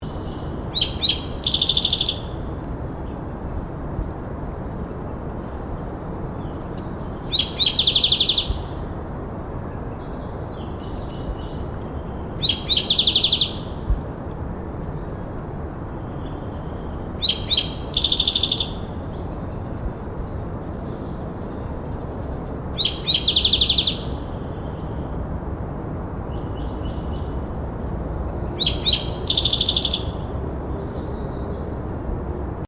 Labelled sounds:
Spotted Towhee (Pipilo maculatus)
- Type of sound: song
- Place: Contadero, Mexico City, Mexico
- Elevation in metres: 2700
- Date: 2009-04-14 7:30